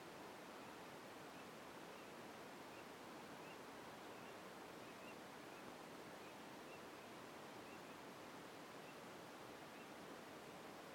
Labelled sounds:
Eurasian Teal (Anas crecca)
- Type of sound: nocturnal flight call
- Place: Great Britain (near Bangor), Gwynedd, Wales, United Kingdom
- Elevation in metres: 60
- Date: 2021-04-12 23:00